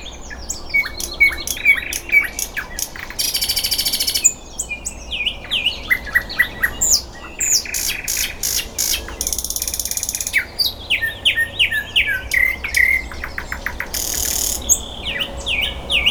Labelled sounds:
Thrush Nightingale (Luscinia luscinia)
- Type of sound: song